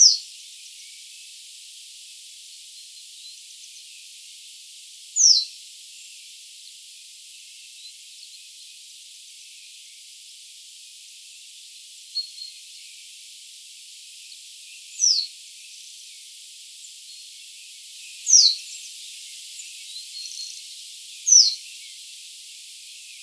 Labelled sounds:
Common Reed Bunting (Emberiza schoeniclus)
- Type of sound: call